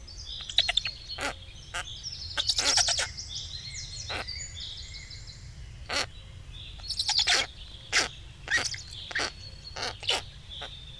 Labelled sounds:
Black Stork (Ciconia nigra)